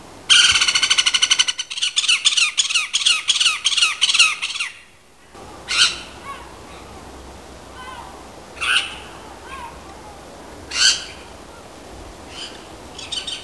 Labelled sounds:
Great Spotted Cuckoo (Clamator glandarius)
- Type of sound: call
- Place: Orbetello lagoon, Orbetello, Italy
- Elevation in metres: 0
- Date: 2006-04-13 10:00
- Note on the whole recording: A male meets its mate on a pine tree: there is a courtship display with food pass ceremony